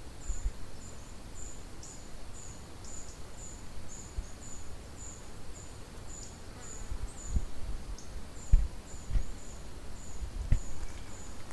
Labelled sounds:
Short-toed Treecreeper (Certhia brachydactyla)
- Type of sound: call